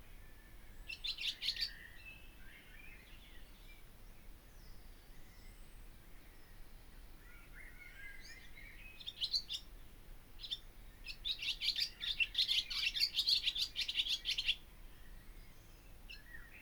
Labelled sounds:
Barn Swallow (Hirundo rustica)
- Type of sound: song